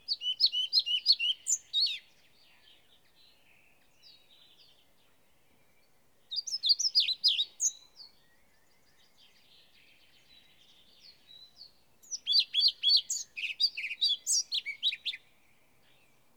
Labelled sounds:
European Pied Flycatcher (Ficedula hypoleuca)
- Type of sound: song